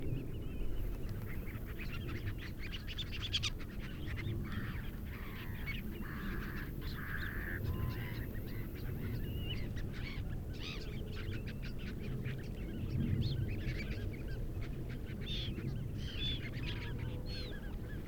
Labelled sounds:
Black-headed Gull (Chroicocephalus ridibundus)
- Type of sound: call, flight call
- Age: adult
- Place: Budle Bay, Northumberland, England, United Kingdom
- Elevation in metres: 0
- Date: 2019-11-02 06:41
- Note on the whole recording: Black-headed gull call ... parabolic ... not filtered ... background noise